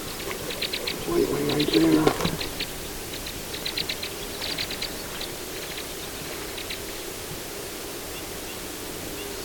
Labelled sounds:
Two-barred Crossbill (Loxia leucoptera)
- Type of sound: call
- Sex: male
- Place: Enterprise Road, Stop 6, near Lac la Hache, Cariboo, British Columbia, Canada
- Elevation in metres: 900
- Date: 2019-04-01 10:33
- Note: Calls heard in an area with extensive Douglas-firs that were laden with cones. Equipment: Sony PCM-M10, Sennheiser ME62, and a Telinga 22 inch parabola. A human voice is also audible